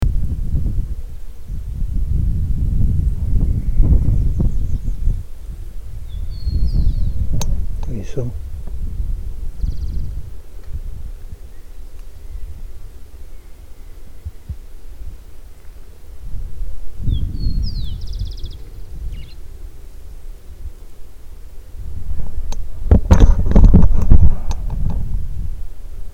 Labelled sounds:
Greater Yellow Finch (Sicalis auriventris)
- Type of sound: song
- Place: Cerro Curamalal (Serranías de Ventania), Pdo. Saavedra, Pcia. Buenos Aires, Argentina
- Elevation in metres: 956
- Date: 2015-11-30 10:00